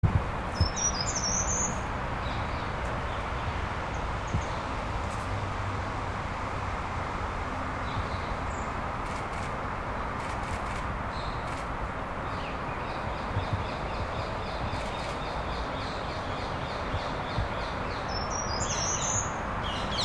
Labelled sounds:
Short-toed Treecreeper (Certhia brachydactyla)
- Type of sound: song
- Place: parque de maría luisa, sevilla, andalucía, Spain
- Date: 2015-01-08